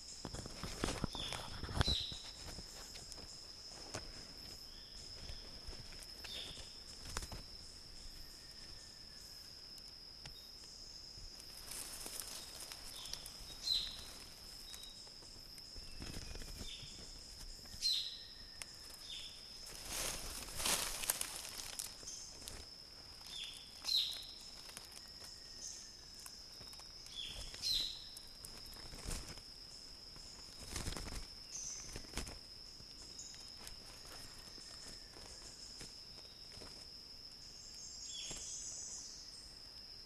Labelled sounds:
Immaculate Antbird (Myrmeciza immaculata)